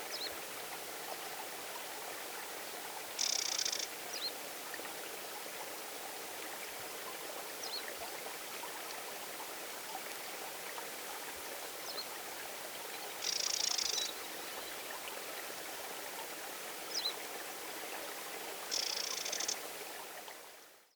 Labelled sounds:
Spectacled Warbler (Curruca conspicillata)
- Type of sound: call